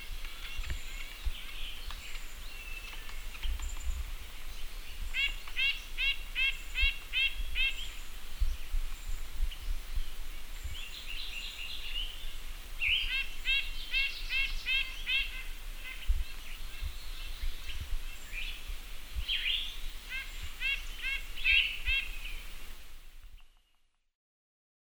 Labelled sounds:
Red-breasted Nuthatch (Sitta canadensis)
- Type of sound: call